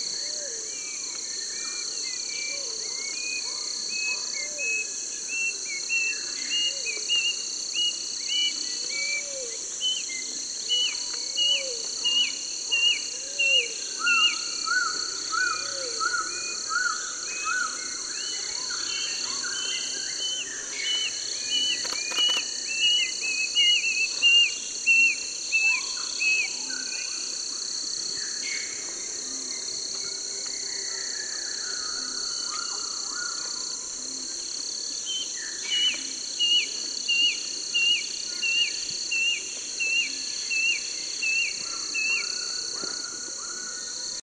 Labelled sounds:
Brush Cuckoo (Cacomantis variolosus)
- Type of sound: song